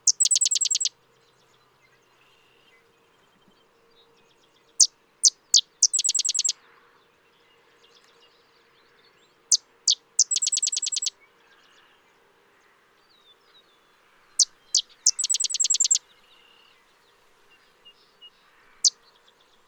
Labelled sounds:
Sedge Wren (Cistothorus stellaris)